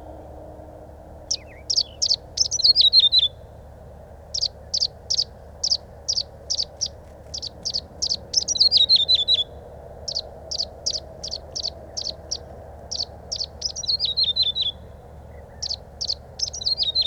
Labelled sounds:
Streaked Scrub Warbler (Scotocerca inquieta)
- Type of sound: song